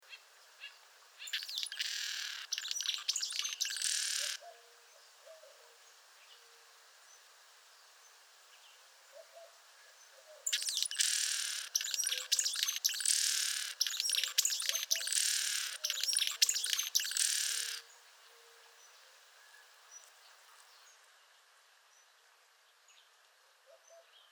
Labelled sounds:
Blue-throated Mountaingem (Lampornis clemenciae)
- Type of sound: song
- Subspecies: bessophilus
- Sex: male
- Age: adult
- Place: Portal, Arizona, United States
- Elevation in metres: 1400
- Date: 2020-05-25 08:41
- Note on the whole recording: from a perch about 8 m up in a tree; radio static song, interval shortened by five minutes at 1:05, and after 2:15, a chase of another Blue-throated with seeps and distant chips; interval shortened by several minutes at 2:15, with one more segment of radio static song then long seep songs; one of my better recordings of radio static song